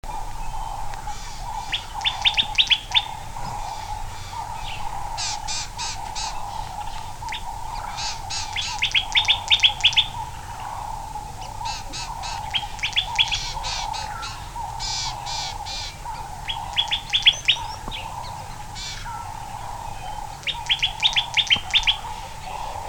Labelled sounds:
Grey-backed Camaroptera (Camaroptera brevicaudata)
- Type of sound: call, song
- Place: Monte Christo, Joe's place, Namibia
- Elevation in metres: 1400
- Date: 2013-11-02 06:54